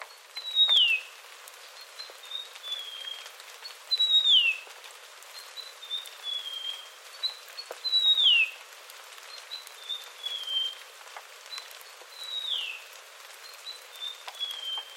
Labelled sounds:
Papuan Logrunner (Orthonyx novaeguineae)
- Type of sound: song
- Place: Near Yabogema, Ibele trail, Papua, Indonesia
- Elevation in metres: 2900
- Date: 2017-09-29 07:30